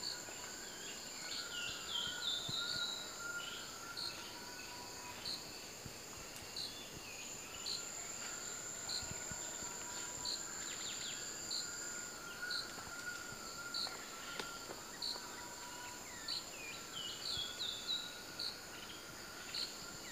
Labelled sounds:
Long-winged Antwren (Myrmotherula longipennis)
- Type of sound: song